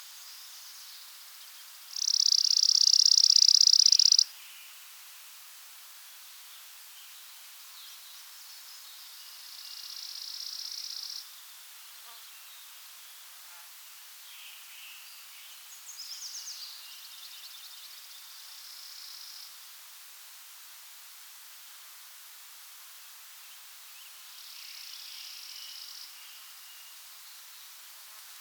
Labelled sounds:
Chipping Sparrow (Spizella passerina)
- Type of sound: song
- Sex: male
- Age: adult
- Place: Surveyor Campground, Klamath Falls, Klamath County, Oregon, United States
- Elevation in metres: 1600
- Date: 2021-06-04 09:54